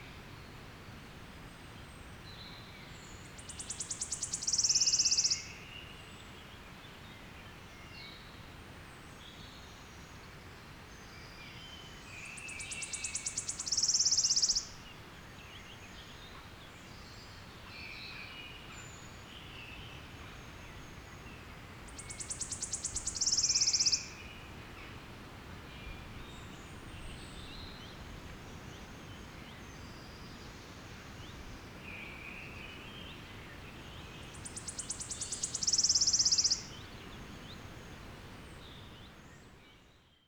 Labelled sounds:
Wood Warbler (Phylloscopus sibilatrix)
- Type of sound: Song